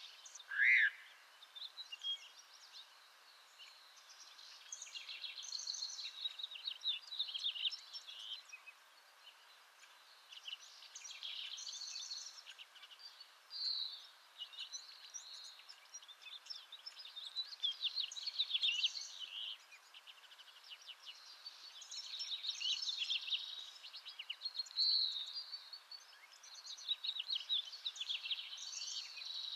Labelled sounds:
Cassin's Kingbird (Tyrannus vociferans)
- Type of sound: call